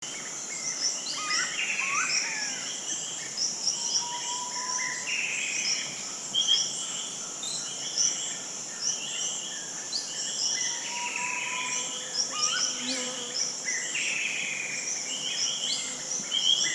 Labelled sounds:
Scaly-breasted Woodpecker (Celeus grammicus)
- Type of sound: alarm call, song
- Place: Cujubim, Rondônia, Brazil
- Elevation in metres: 110
- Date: 2014-11-07 07:00